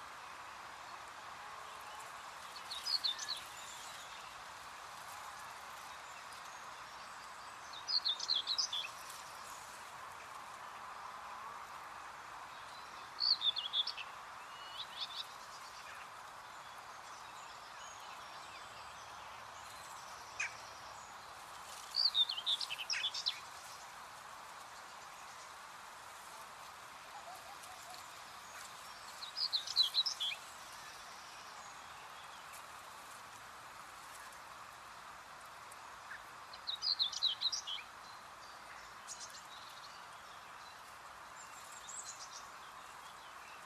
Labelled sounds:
Common Whitethroat (Curruca communis)